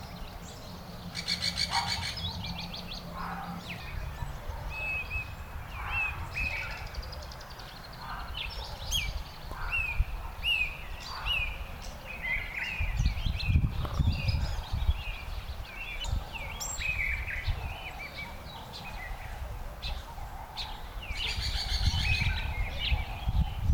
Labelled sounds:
Cardinal Woodpecker (Dendropicos fuscescens)
- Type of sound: call
- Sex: male
- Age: adult
- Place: Fleurdal, Bloemfontein, Free State, South Africa
- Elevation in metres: 1400
- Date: 2021-12-16 08:30